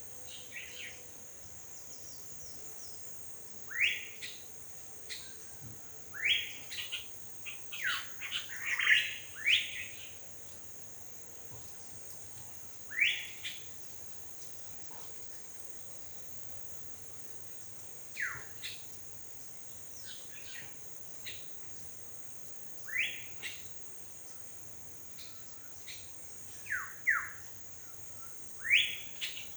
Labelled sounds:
Northern Variable Pitohui (Pitohui kirhocephalus)